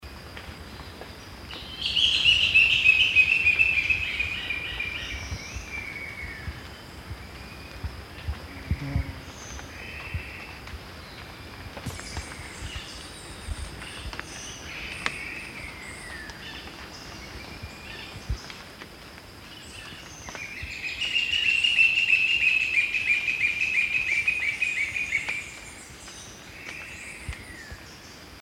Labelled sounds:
Strong-billed Woodcreeper (Xiphocolaptes promeropirhynchus)
- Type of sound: song
- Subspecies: orenocensis
- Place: Zamora-Chinchipe: 'Cabañas Yankuam' 2 km S Las Orchideas, Nangaritza Valley, Ecuador
- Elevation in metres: 900
- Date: 2007-04-07 06:45